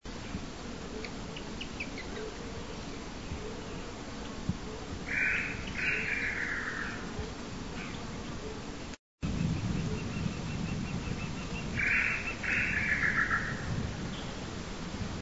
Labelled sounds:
Tataupa Tinamou (Crypturellus tataupa)
- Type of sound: song
- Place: Cuevas valley, Bolivia
- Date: 2000-09-27